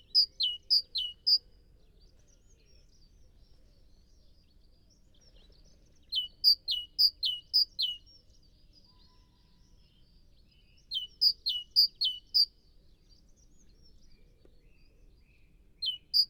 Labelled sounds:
Great Tit (Parus major)
- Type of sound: call